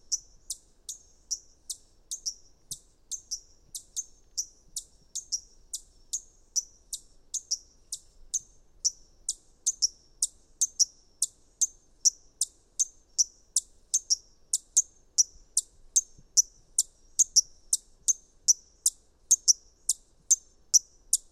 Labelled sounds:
Mexican Violetear (Colibri thalassinus)
- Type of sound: song